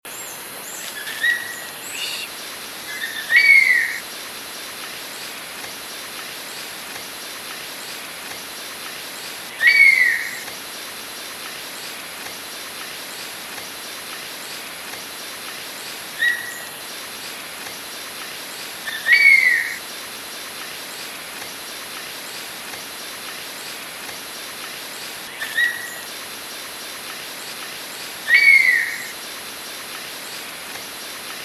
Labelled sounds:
Black Hawk-Eagle (Spizaetus tyrannus)
- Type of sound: song
- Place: Viçosa, Minas Gerais, Brazil
- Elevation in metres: 800
- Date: 2012-10-12 09:00